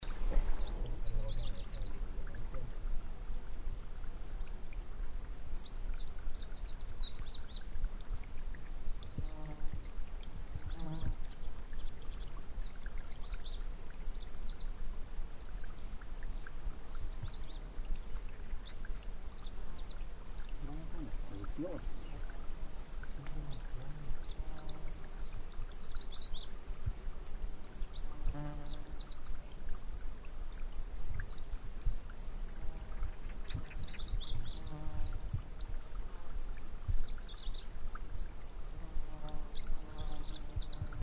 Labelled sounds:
Godlewski's Bunting (Emberiza godlewskii)
- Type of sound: song
- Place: Anjiagou Village, Taiyuan, Shanxi, China
- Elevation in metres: 1500
- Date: 2022-06-12 16:30